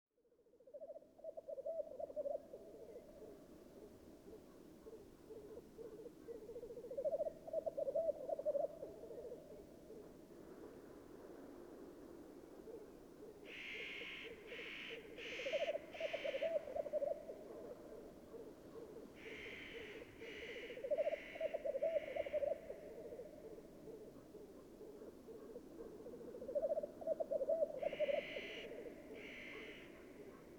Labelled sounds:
Black Grouse (Lyrurus tetrix)
- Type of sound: song
- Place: Fallahagen, Fröstorp, Tibro Västergötland, Sweden
- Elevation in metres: 170
- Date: 2015-03-13 07:41